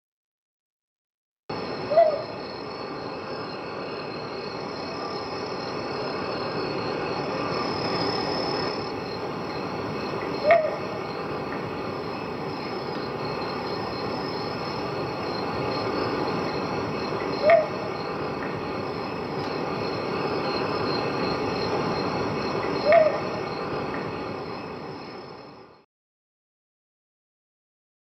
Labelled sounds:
Serendib Scops Owl (Otus thilohoffmanni)
- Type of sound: song
- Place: Kitulgala, Sri Lanka